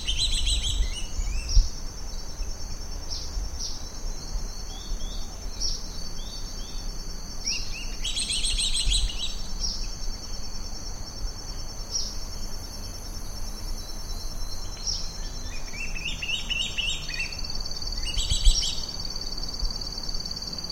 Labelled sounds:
Swallow-tailed Kite (Elanoides forficatus)
- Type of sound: calls-contact notes-song